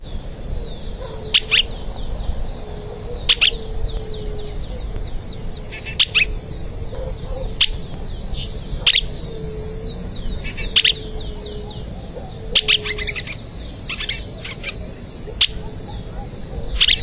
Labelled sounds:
Streaked Flycatcher (Myiodynastes maculatus)
- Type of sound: song
- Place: Puente San Antonio, Uruguay
- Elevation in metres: 10
- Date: 2011-12-01 20:00